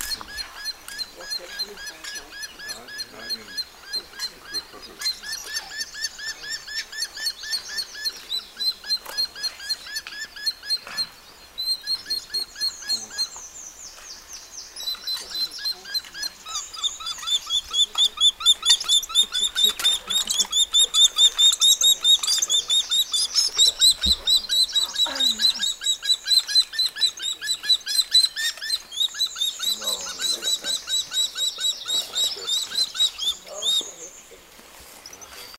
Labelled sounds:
Banded Kestrel (Falco zoniventris)
- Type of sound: call